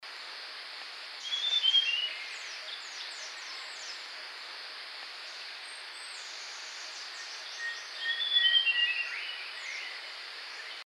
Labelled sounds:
Mangrove Blue Flycatcher (Cyornis rufigastra)
- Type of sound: song
- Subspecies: philippinensis
- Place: Nug-As Forest, Alcoy, Cebu, Central Visayas, Philippines
- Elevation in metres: 750
- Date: 2020-03-04 07:43